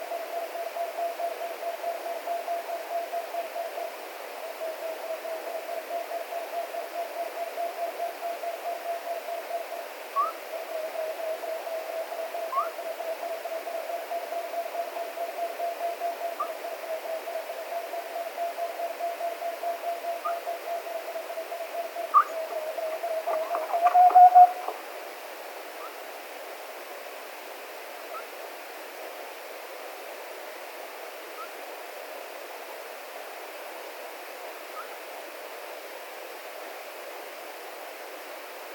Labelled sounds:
Boreal Owl (Aegolius funereus)